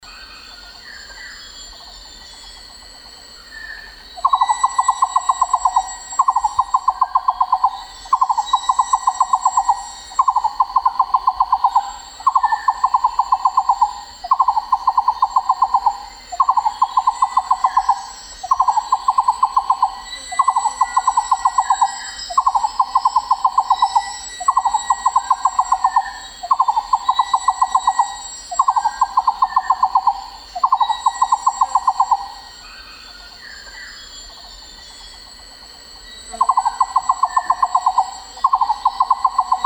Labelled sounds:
Chinese Barbet (Psilopogon faber)
- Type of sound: song
- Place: Jianfengling Nature Reserve, Hainan Island, China
- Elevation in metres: 980
- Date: 2011-05-07 06:21